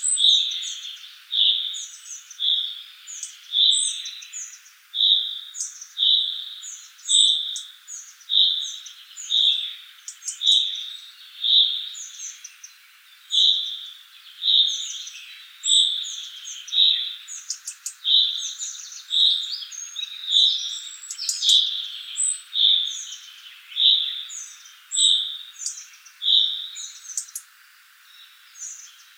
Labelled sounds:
Spotted Flycatcher (Muscicapa striata)